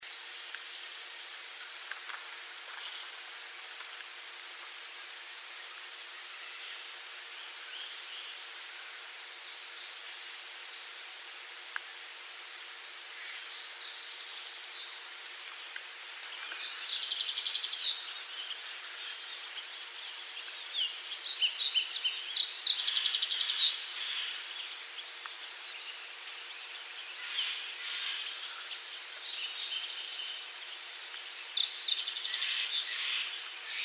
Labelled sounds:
Yellow-eyed Junco (Junco phaeonotus)
- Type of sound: call, song
- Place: Rustler Park, Chiricahua Mountains, Cochise County, Arizona, United States
- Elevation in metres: 2600
- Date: 1990-07-09